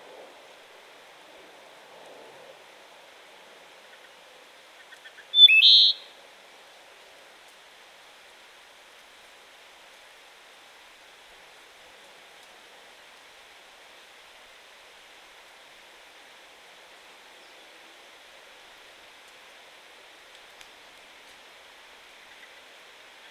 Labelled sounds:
Wood Thrush (Hylocichla mustelina)
- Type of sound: song